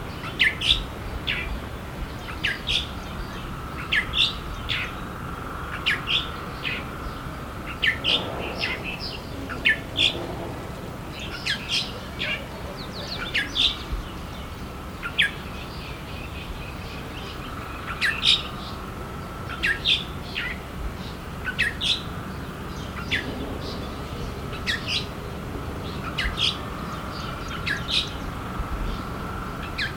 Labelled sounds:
San Cristobal Mockingbird (Mimus melanotis)
- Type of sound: song